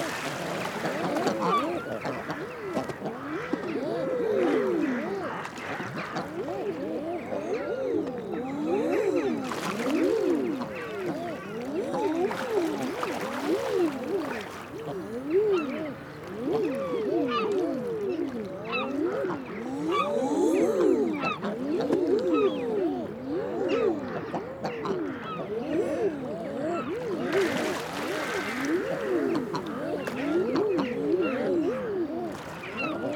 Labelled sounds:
Common Eider (Somateria mollissima)
- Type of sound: call